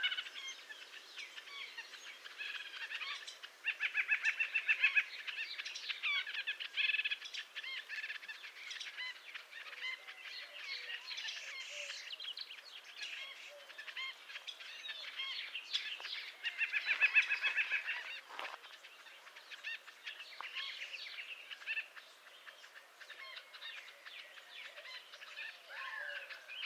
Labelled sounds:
White-breasted Nuthatch (Sitta carolinensis)